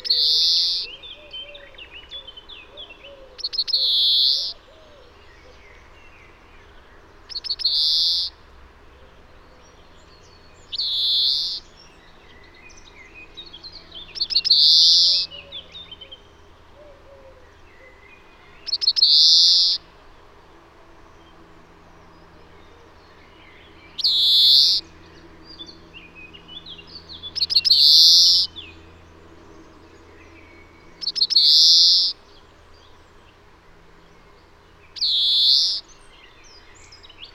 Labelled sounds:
European Greenfinch (Chloris chloris)
- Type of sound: song